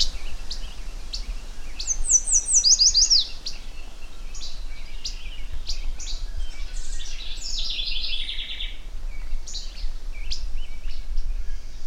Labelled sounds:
Least Flycatcher (Empidonax minimus)
- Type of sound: call